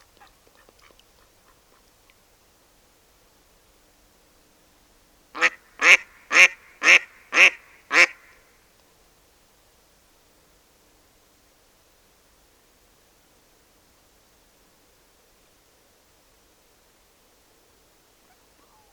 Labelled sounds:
Mallard (Anas platyrhynchos)
- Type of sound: call